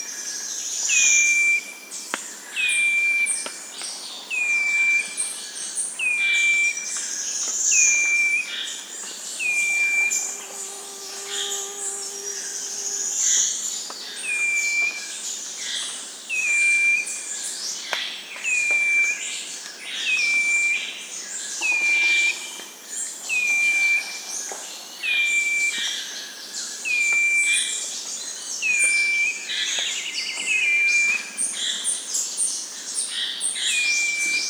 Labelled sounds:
Slaty-capped Shrike-Vireo (Vireolanius leucotis)
- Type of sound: song